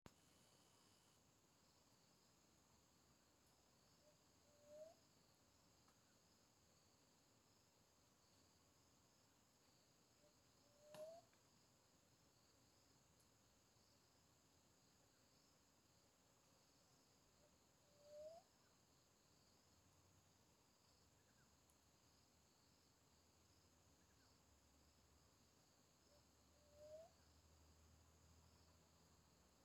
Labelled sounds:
Maroon Oriole (Oriolus traillii)
- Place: Taiwan, Taitung County, Taiwan Province
- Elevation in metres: 340
- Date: 2021-03-24 11:00